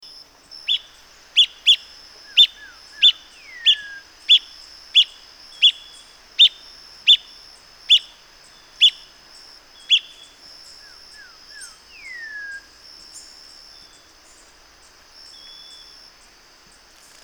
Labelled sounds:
Olive-chested Flycatcher (Myiophobus cryptoxanthus)
- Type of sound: song
- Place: Wildsumaco, 5km NW Guagua Sumaco, Napo, Ecuador
- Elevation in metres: 1300
- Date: 2011-01-25 11:20
- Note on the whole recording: natural vocalization; according to Birds of Peru this is the song of this species